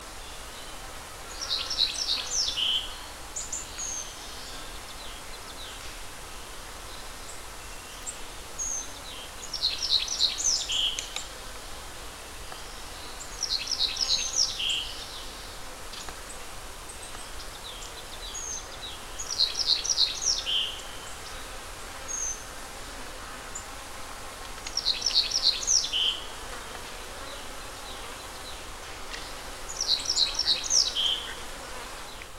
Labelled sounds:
Mexican Chickadee (Poecile sclateri)
- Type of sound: song
- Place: Barranca Rancho Liebre, Sinaloa, Mexico
- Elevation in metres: 1900
- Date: 2002-04-03 11:00
- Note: ID certainty 80%. (Archiv. tape 145 side B track 44 seq. A)